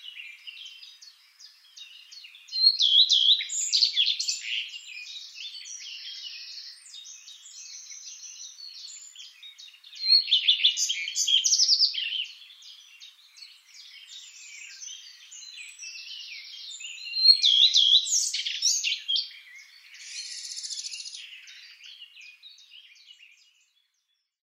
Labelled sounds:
Common Redstart (Phoenicurus phoenicurus)
- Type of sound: song